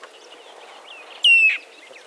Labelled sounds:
Tawny Antpitta (Grallaria quitensis)
- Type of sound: call
- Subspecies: alticola
- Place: Paramo de Sumapaz, Colombia
- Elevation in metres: 3800
- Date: 2019-03-08 08:30